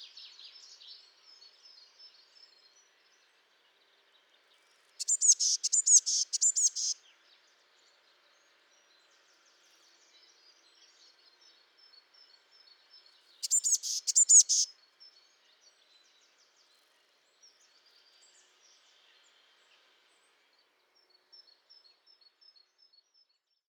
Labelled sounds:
Eurasian Blue Tit (Cyanistes caeruleus)
- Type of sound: song